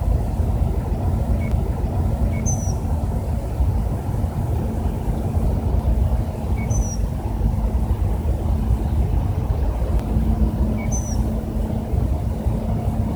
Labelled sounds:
Iberian Grey Shrike (Lanius meridionalis)
- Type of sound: song